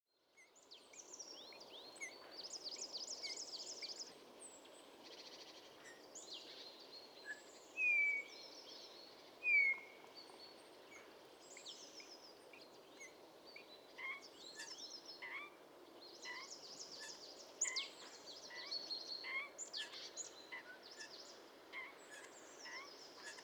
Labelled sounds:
Eurasian Bullfinch (Pyrrhula pyrrhula)
- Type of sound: call, song
- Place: Källedalen, Fröstorp, Tibro, Västergötland, Sweden
- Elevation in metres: 140
- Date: 2016-02-28 14:38